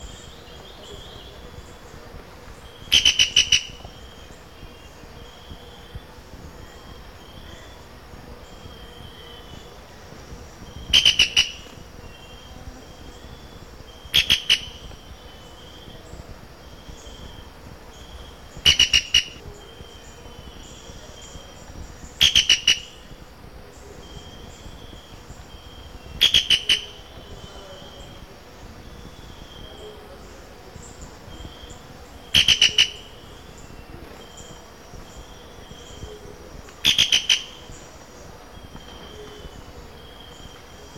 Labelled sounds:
Scale-crested Pygmy Tyrant (Lophotriccus pileatus)
- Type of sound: call
- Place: Palmichal area, Carabobo, Venezuela
- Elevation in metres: 600
- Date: 1996-07-22
- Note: ID certainty 100%. (Archiv. tape 46 side A track 6 seq. A)